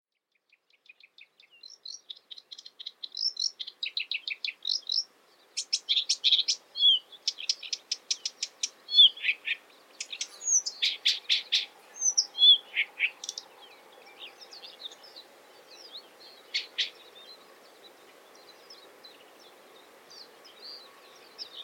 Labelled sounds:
Blyth's Reed Warbler (Acrocephalus dumetorum)
- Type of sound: song
- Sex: male
- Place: Eemshaven, Het Hogeland, Groningen, Netherlands
- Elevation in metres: 0
- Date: 2020-06-02 15:15